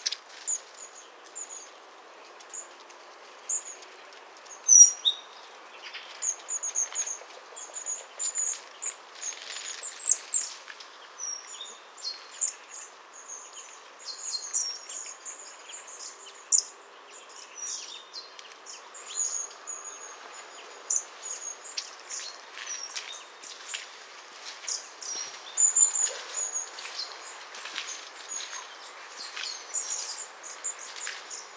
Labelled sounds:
Long-tailed Tit (Aegithalos caudatus)
- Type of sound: flight call